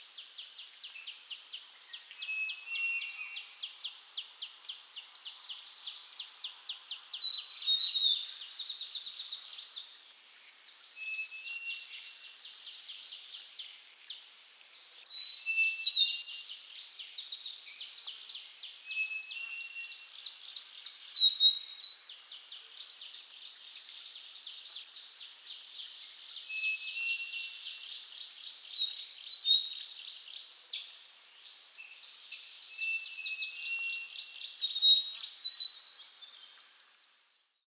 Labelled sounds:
Uganda Woodland Warbler (Phylloscopus budongoensis)
- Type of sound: song